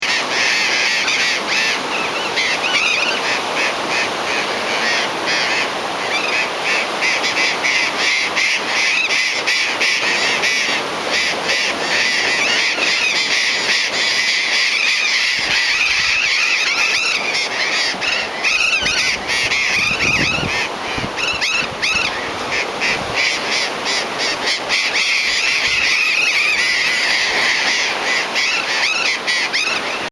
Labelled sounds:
Burrowing Parrot (Cyanoliseus patagonus)
- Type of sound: call, flight call
- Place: El Cóndor, Adolfo Alsina, Río Negro, Argentina
- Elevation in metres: 0
- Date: 2012-02-10 12:30